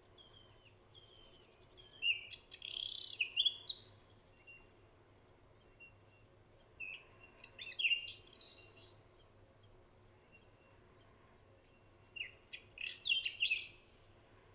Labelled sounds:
Whinchat (Saxicola rubetra)
- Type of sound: song